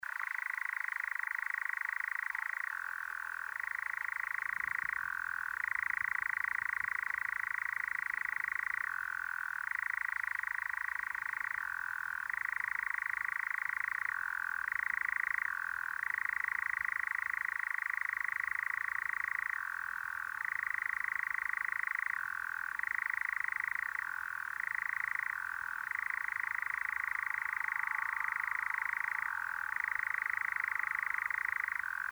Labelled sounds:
European Nightjar (Caprimulgus europaeus)
- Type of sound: song
- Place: Winnows Hill, Slaley Forest, Northumberland, England, United Kingdom
- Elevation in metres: 300
- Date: 2014-06-11 22:30